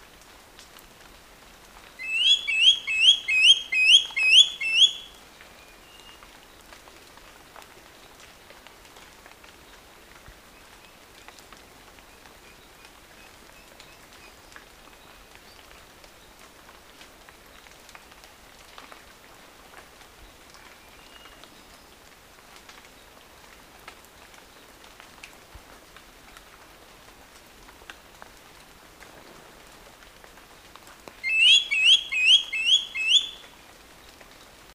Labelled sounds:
Grey-bellied Hawk (Accipiter poliogaster)
- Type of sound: call